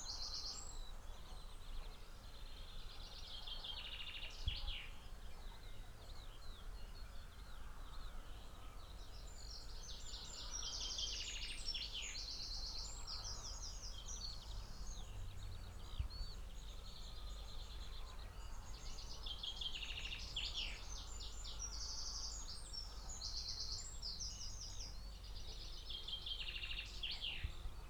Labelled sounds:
Willow Warbler (Phylloscopus trochilus)